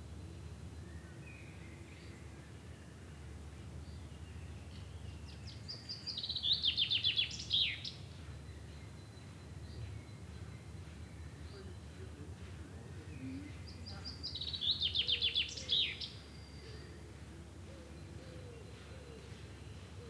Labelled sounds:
Common Chaffinch (Fringilla coelebs)
- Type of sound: song